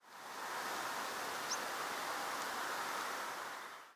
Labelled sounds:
Black Redstart (Phoenicurus ochruros)
- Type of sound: nocturnal flight call
- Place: Tarnos, Landes, Nouvelle-Aquitaine, France
- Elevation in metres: 40
- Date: 2022-04-07 05:35